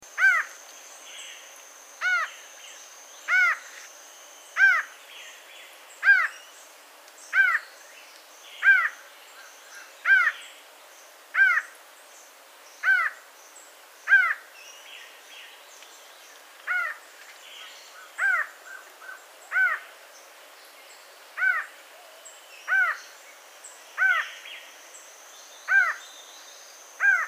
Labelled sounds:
Variable Antshrike (Thamnophilus caerulescens)
- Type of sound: call
- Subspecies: aspersiventer
- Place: Peru Abra Maruncunca, Puno, Peru
- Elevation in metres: 2050
- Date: 2009-11-08 11:00